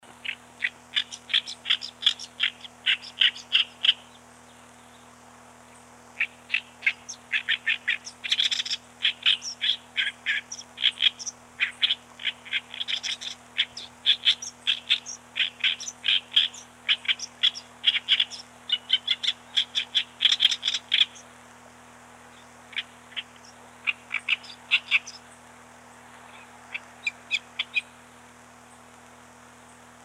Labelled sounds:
Oriental Reed Warbler (Acrocephalus orientalis)
- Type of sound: song
- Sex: male
- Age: adult
- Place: Komsomolsky District, Khabarovsk Krai, Russian Federation
- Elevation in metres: 20
- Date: 1994-05-25 11:30